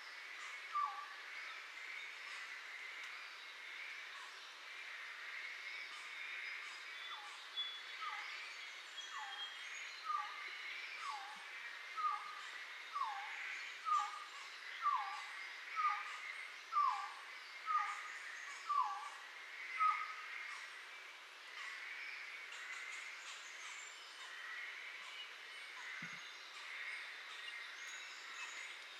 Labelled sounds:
Resplendent Quetzal (Pharomachrus mocinno)